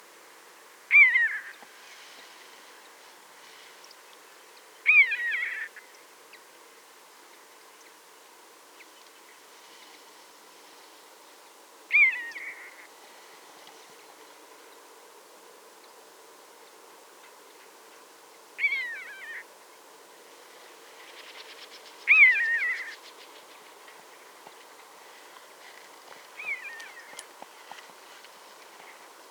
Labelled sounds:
Common Buzzard (Buteo buteo)
- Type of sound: flight call
- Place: Buc, Yvelines, Île-de-France, France
- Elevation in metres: 150
- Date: 2019-09-01 07:00